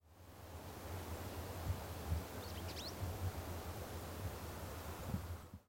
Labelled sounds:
Eurasian Crag Martin (Ptyonoprogne rupestris)
- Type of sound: call, flight call
- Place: Alvega e Concavada (near Concavada), Abrantes, Santarém, Portugal
- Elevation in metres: 100
- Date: 2021-02-01 12:00